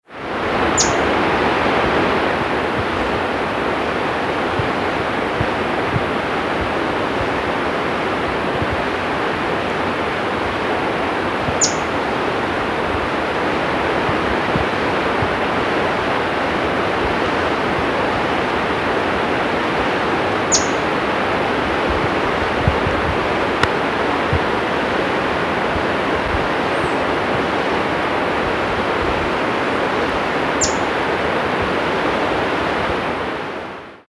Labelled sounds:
Flavescent Flycatcher (Myiophobus flavicans)
- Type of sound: call
- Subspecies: flavicans
- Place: Carchi: Chilma, Ecuador
- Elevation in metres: 2190
- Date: 2002-03-09 06:45